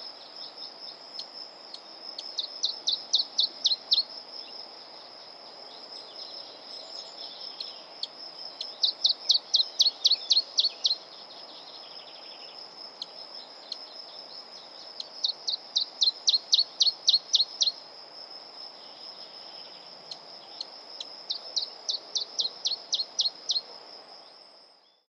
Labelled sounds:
Iberian Chiffchaff (Phylloscopus ibericus)
- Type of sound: subsong